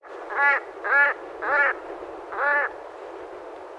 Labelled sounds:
Puna Ibis (Plegadis ridgwayi)
- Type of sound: call
- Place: Llanganuco lake area, Ancash, Peru
- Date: 2008-07-25 11:00
- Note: ID certainty 100%. (Archiv. tape 532 side A track 79 seq. A)